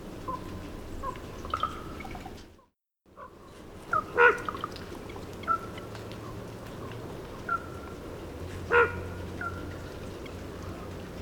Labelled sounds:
Northern Raven (Corvus corax)
- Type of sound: call